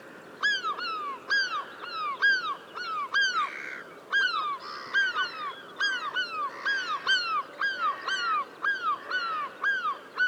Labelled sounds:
European Herring Gull (Larus argentatus)
- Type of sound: call
- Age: adult
- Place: Chelmsford (near South Woodham Ferrers), Essex, England, United Kingdom
- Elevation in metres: 0
- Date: 2024-01-14 08:45
- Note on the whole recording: Mixed flock of gulls at low tide, dominated by herring gulls but others can be heard